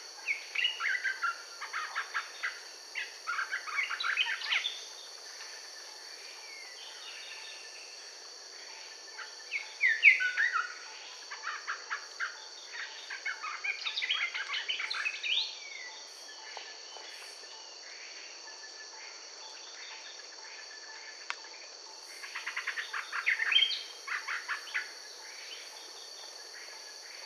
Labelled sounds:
Little Greenbul (Eurillas virens)
- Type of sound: song